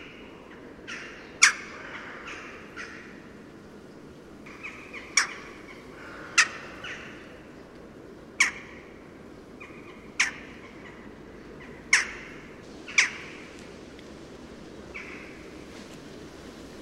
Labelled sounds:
Western Jackdaw (Coloeus monedula)
- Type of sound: call